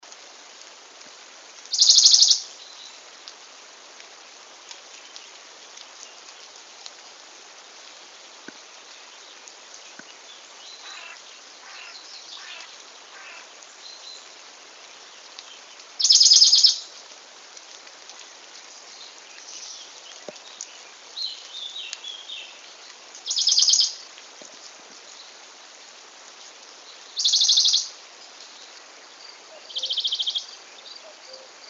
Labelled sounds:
Western Bonelli's Warbler (Phylloscopus bonelli)
- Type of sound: song
- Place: Domaine du Rey, Lignairolles, France
- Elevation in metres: 225
- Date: 2008-05-20
- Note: Singing in the rain! In mixed oak forest